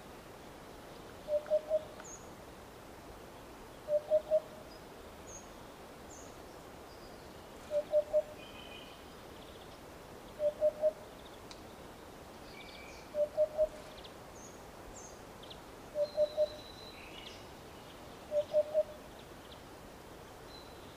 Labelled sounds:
Eurasian Hoopoe (Upupa epops)
- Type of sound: song